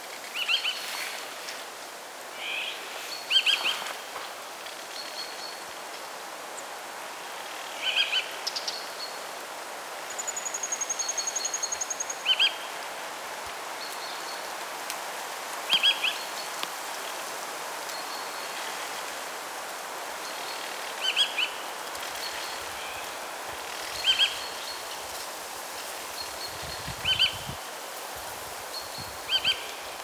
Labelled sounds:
Eurasian Golden Oriole (Oriolus oriolus)
- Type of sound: call
- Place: Gmina Turawa (near Zawada), woj.opolskie, Poland
- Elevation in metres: 180
- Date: 2023-08-05 14:51